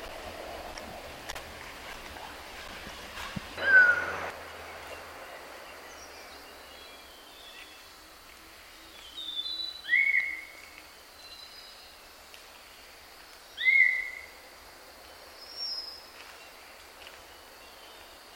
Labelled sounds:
Piping Crow (Corvus typicus)
- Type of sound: call